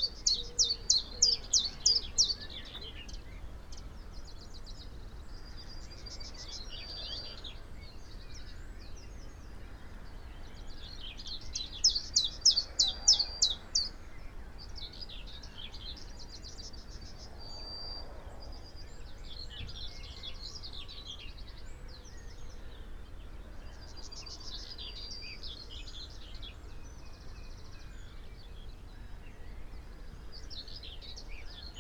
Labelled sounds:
Common Chiffchaff (Phylloscopus collybita)